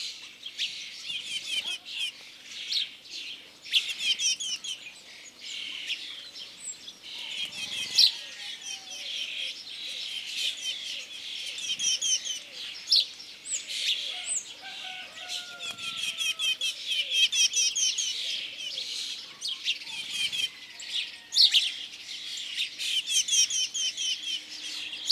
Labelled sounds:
House Sparrow (Passer domesticus)
- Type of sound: call
- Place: Jurilovca, Comuna Jurilovca, Județul Tulcea, Romania
- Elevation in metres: 20
- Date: 2023-07-05 06:30
- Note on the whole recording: Private house with small garden. Recorder left on a window. Village morning noise. No edit. Exactly the same place as on XC819753, XC819756